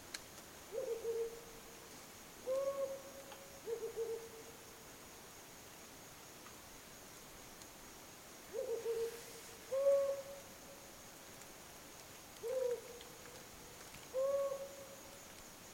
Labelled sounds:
Mottled Wood Owl (Strix ocellata)